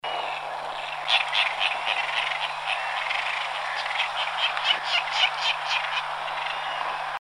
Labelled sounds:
White Tern (Gygis alba)
- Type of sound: flight call
- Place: Cocos Island, off Rodrigues, Mauritius
- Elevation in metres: 2
- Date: 2002-03-05 11:00
- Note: taken off a video